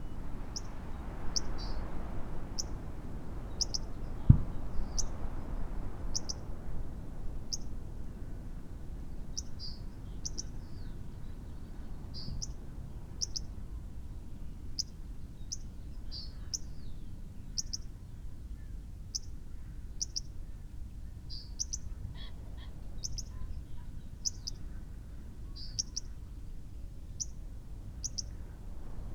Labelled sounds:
Corn Bunting (Emberiza calandra)